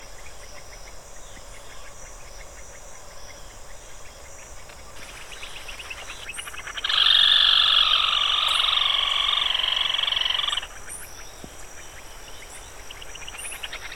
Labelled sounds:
Rufous-sided Crake (Laterallus melanophaius)
- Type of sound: song
- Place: Manu Amazonia Lodge, Cuzco, Peru
- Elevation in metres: 200
- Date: 1995-06-29 08:00
- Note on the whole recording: ID certainty 100%. (Archiv. tape 29 side A track 14 seq. B)